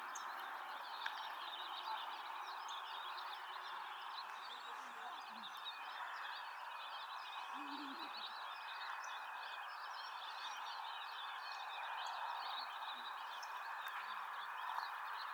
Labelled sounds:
Rustic Bunting (Emberiza rustica)
- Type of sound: call, song
- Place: Boryeong-si, Chungcheongnam-do, South Korea
- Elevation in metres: 30
- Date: 2016-03-09 12:00
- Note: Intensive singing from a flock of over 100 birds moving between open rice fild for feeding and adjacent shrubby vegetation for protection